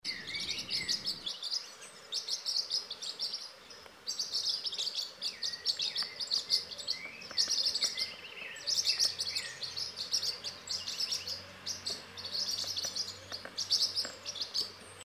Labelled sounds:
Spectacled Parrotlet (Forpus conspicillatus)
- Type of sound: song
- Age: adult
- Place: Fusagasugá, Cundinamarca, Barrio Manila, Colombia
- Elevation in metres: 1699
- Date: 2019-12-27 12:37
- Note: Decreased noise. In passing perched on a tree